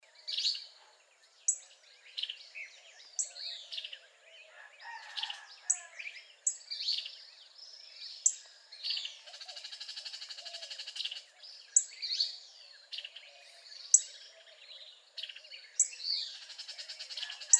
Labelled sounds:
Summer Tanager (Piranga rubra)
- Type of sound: call
- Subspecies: cooperi
- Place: Parque La Colorada, Álamos, Sonora, Mexico
- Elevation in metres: 400
- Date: 2018-07-25 05:33